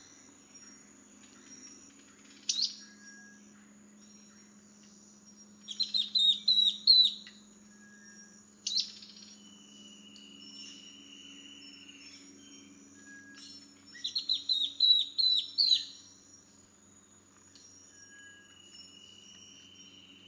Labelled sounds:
Black-throated Antbird (Myrmophylax atrothorax)
- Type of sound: song